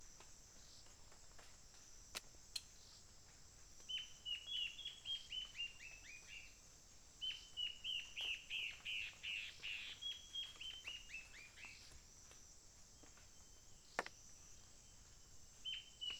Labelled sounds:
Peruvian Warbling Antbird (Hypocnemis peruviana)
- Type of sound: song
- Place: Brazil
- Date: 2009-04-14
- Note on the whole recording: track T2089